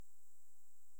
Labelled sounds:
Dark Bush-cricket (Pholidoptera griseoaptera)
- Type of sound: calling song
- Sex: male
- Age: adult
- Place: Vaals, Vijlen, Groenenweg, Netherlands
- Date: 2017-09-16 03:30